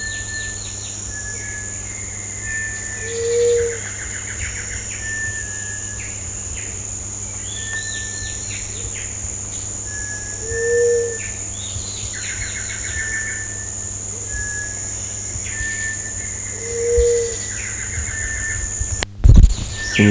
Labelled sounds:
Grey-fronted Dove (Leptotila rufaxilla)
- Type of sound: call
- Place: Pantiacolla Lodge, Madre de Dios, Peru
- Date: 2001-10-10
- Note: three calls. Habitat: Evergreen lowland forest, Terra firme forest. Ref: PC12B740